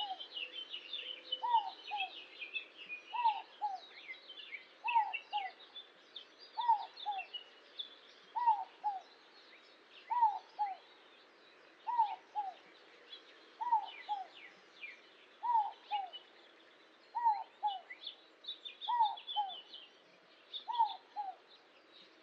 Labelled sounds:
Inca Dove (Columbina inca)
- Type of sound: song